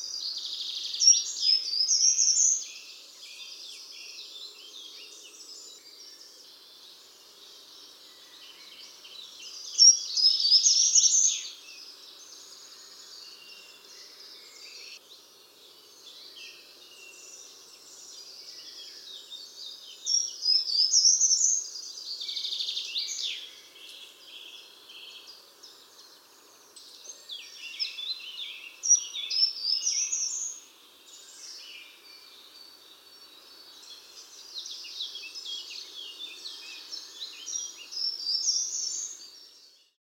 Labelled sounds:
Short-toed Treecreeper (Certhia brachydactyla)
- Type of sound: song